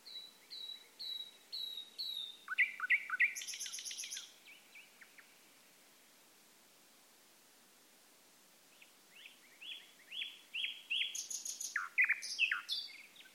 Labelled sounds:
Common Nightingale (Luscinia megarhynchos)
- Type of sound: song